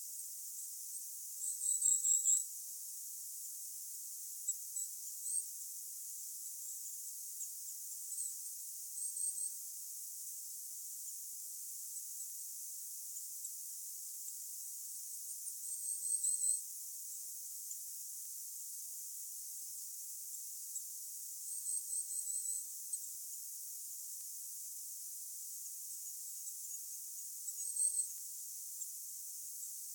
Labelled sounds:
Goldcrest (Regulus regulus)
- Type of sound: call